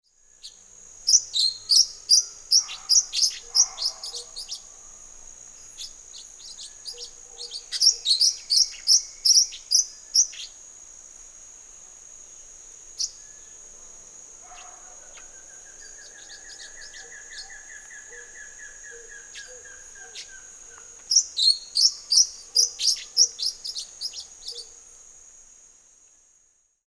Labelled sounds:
Dusky-billed Parrotlet (Forpus modestus)
- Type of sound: chamado
- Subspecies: sclateri
- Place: Ramal do Boliviano, Brazil
- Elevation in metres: 160
- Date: 2018-07-20 19:05